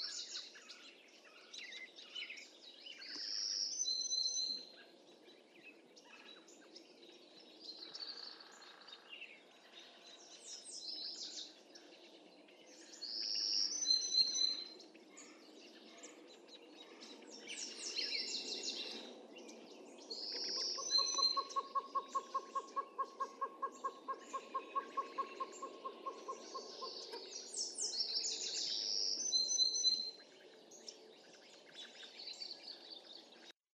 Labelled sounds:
Greater Roadrunner (Geococcyx californianus)
- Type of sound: female song